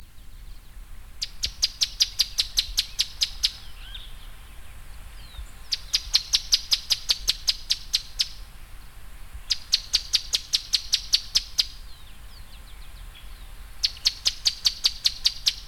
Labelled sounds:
Bolivian Earthcreeper (Tarphonomus harterti)
- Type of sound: song
- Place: Comarapa, Santa Cruz, Bolivia
- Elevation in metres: 1700
- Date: 1994-12-24
- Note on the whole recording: ID certainty 100%. (Archiv. tape 26 side A track 28 seq. A)